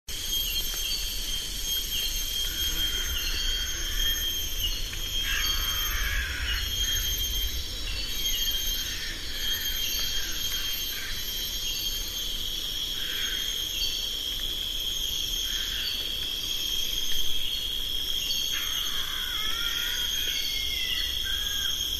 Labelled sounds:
Bornean Bristlehead (Pityriasis gymnocephala)
- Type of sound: call
- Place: Selinsing, Gunung Palung National Park, West Kalimantan, Borneo, Indonesia
- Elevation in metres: 60
- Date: 2000-09-03